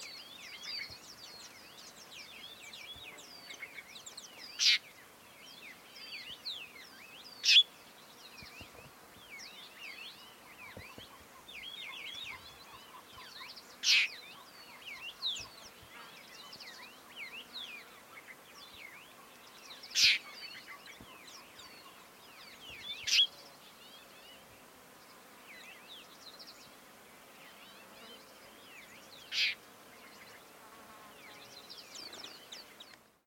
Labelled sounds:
Blackstart (Oenanthe melanura)